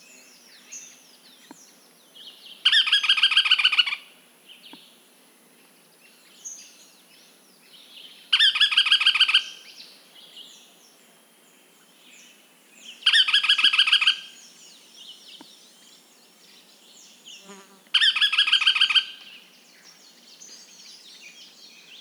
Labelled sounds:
White-eyed Foliage-gleaner (Automolus leucophthalmus)
- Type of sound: song